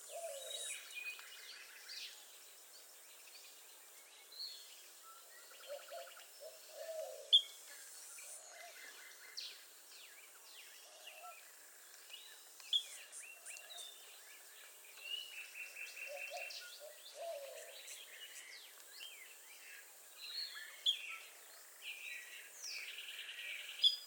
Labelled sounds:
Streak-backed Oriole (Icterus pustulatus)